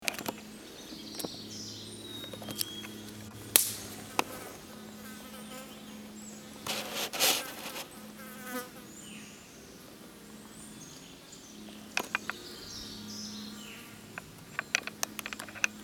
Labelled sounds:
Canada Warbler (Cardellina canadensis)
- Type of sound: song
- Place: Concord, Middlesex County, Massachusetts, United States
- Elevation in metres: 40
- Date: 2014-07-14